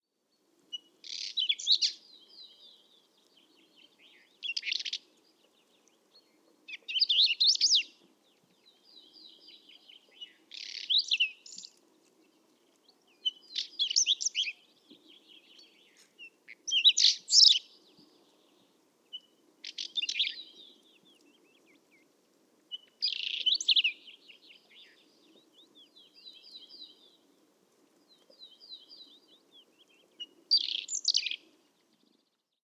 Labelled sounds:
Whinchat (Saxicola rubetra)
- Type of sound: song
- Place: Hössjö, Umeå, Västerbottens län, Sweden
- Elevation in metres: 80
- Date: 2020-05-21 08:00